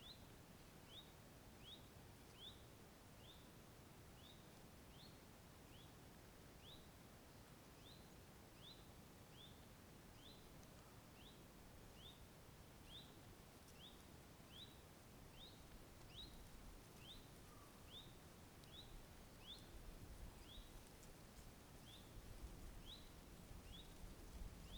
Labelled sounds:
Common Chiffchaff (Phylloscopus collybita)
- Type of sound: call